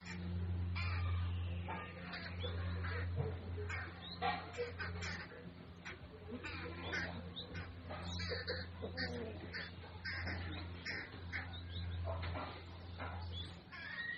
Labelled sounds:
Arrow-marked Babbler (Turdoides jardineii)
- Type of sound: begging call
- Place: Mandegee farm, oloitoktok, Kenya
- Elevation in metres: 1500
- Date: 2023-07-27 9:16